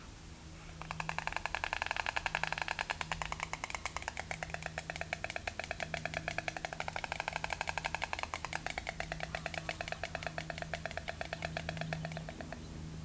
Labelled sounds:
White Stork (Ciconia ciconia)
- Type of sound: Bill clapping
- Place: Suedsee, Laupheim, Biberach, Tübingen, Baden-Württemberg, Germany
- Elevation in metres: 500
- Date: 2023-09-09 13:00